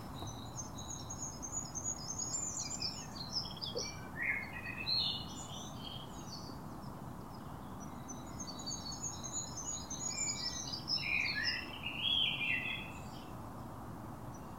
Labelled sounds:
Goldcrest (Regulus regulus)
- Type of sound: alarm call, song
- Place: Leusden, Leusden, Utrecht, Netherlands
- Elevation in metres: 7
- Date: 2018-04-28 16:30
- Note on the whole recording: 1 click removed, amplified (25 dB) and noise reduction (14); traffic road and high way at ca 0,5 km. .WAV available